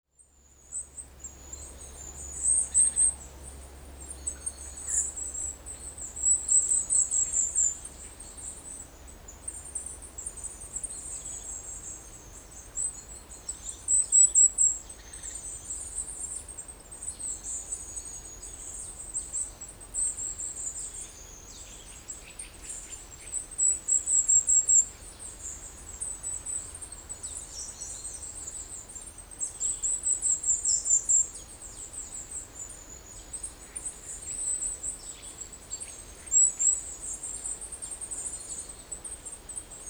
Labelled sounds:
Goldcrest (Regulus regulus)
- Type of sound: call
- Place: Sopron, Sopron–Fertődi, Gyõr-Moson-Sopron, Hungary
- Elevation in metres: 400
- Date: 2014-09-28 15:00